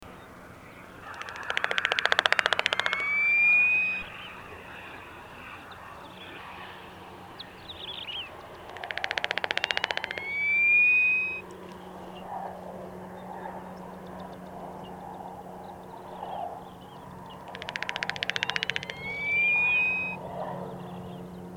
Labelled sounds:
Eastern Clapper Lark (Mirafra fasciolata)
- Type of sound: song
- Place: Suikerbosrand Nature Reserve, Guateng, South Africa
- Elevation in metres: 1900
- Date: 2015-09-21 06:50
- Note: song during a prolonged flight display from a bird over tall grassland, in response to playback. An unfortunate amount of traffic noise in the background